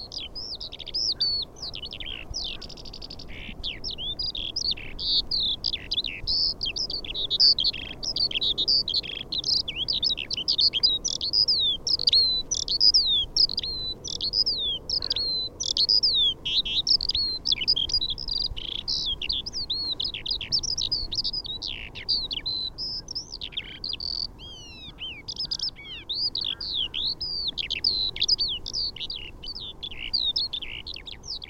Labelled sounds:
Eurasian Skylark (Alauda arvensis)
- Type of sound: song